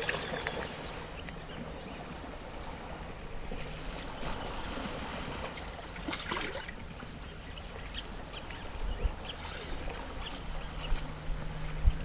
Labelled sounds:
Surfbird (Calidris virgata)
- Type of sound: call